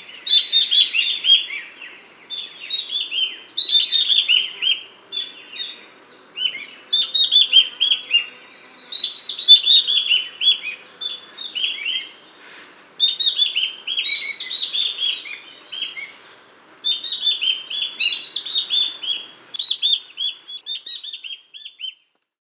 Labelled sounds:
Mountain Wren-Babbler (Gypsophila crassa)
- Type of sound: song